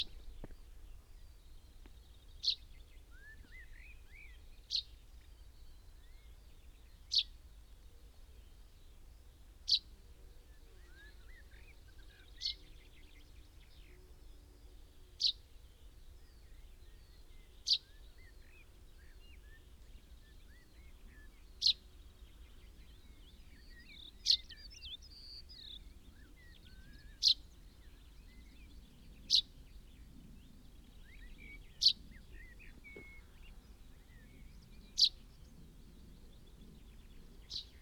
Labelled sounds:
Eurasian Tree Sparrow (Passer montanus)
- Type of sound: call
- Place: Ryedale District (near Helperthorpe), North Yorkshire, England, United Kingdom
- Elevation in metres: 80
- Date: 2014-06-02 08:04